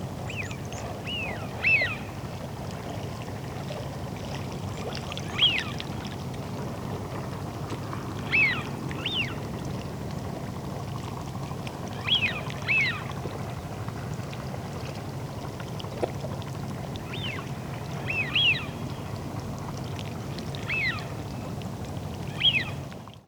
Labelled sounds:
Eurasian Wigeon (Mareca penelope)
- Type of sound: call